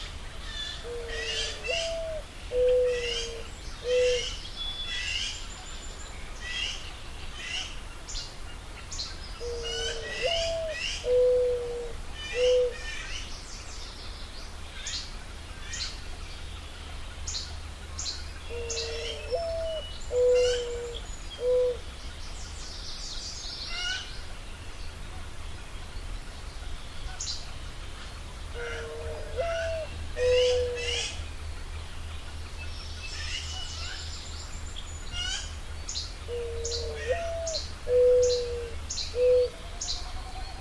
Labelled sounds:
Mourning Dove (Zenaida macroura)
- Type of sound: song
- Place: Foam Lake No. 276 (near Leslie), Division No. 10, Saskatchewan, Canada
- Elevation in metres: 550
- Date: 2013-07-09 06:02